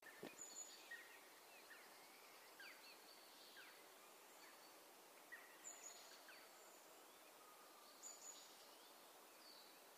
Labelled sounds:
Black Woodpecker (Dryocopus martius)
- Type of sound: alarm call
- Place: Ostholstein (near Ahrensbök), Schleswig-Holstein, Germany
- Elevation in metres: 50
- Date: 2015-02-24 08:21
- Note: used highpass, noise-reduction; after put up, the bird made these short calls sitting on the ground; as an alarm call maybe a form of scare